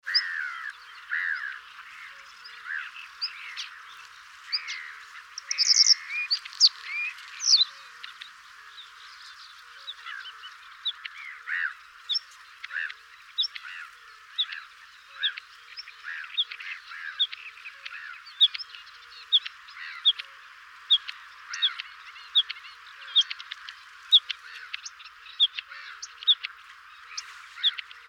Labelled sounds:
Bluethroat (Luscinia svecica)
- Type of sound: alarm call
- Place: Gmina Łęczyca (near Łęczyca), łęczycki, województwo łódzkie, Poland
- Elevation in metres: 100
- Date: 2020-05-15 07:00